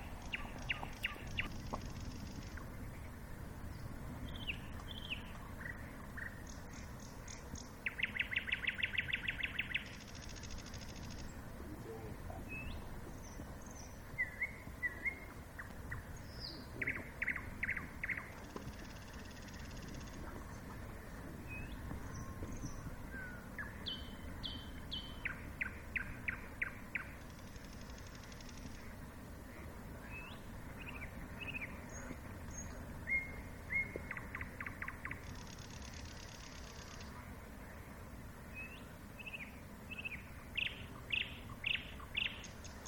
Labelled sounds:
Thrush Nightingale (Luscinia luscinia)
- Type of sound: song